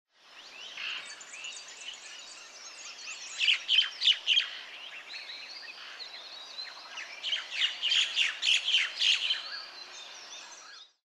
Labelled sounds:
Jungle Myna (Acridotheres fuscus)
- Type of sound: call
- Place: Sattal, Nainital, Uttarakhand, India
- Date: 2019-04-15 07:00